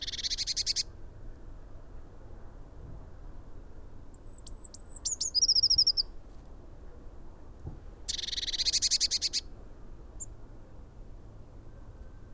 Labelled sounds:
Eurasian Blue Tit (Cyanistes caeruleus)
- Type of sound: call
- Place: Ryedale District (near West Heslerton), North Yorkshire, England, United Kingdom
- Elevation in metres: 160
- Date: 2018-02-14 07:20